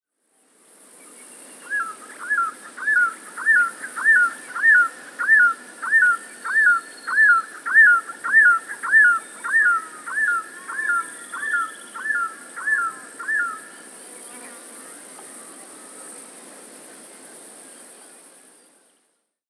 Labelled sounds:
Grey-crowned Babbler (Pomatostomus temporalis)
- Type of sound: song
- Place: Yathong Nature Reserve, Eastern Boundary, New South Wales, Australia
- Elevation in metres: 190
- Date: 2021-10-06 08:00